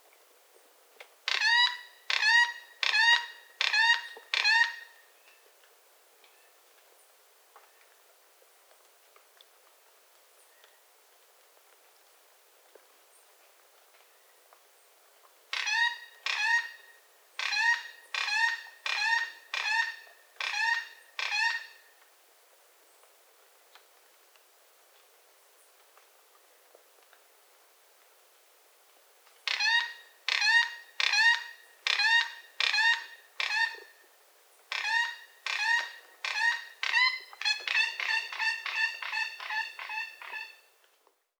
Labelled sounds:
Plate-billed Mountain Toucan (Andigena laminirostris)
- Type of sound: call, flight call
- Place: Bellavista-Mindo road, Pichincha, Ecuador
- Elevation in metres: 1900
- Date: 2023-01-23 10:30